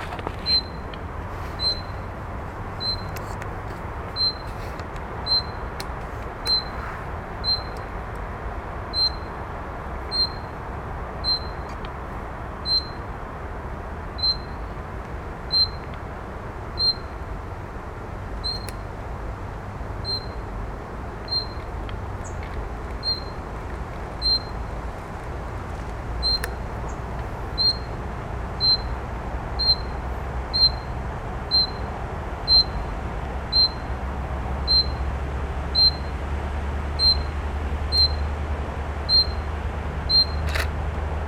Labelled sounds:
Thrush Nightingale (Luscinia luscinia)
- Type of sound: alarm call